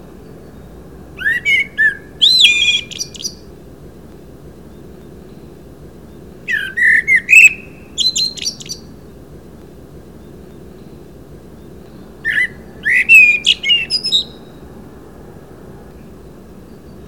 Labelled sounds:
Common Blackbird (Turdus merula)
- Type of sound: song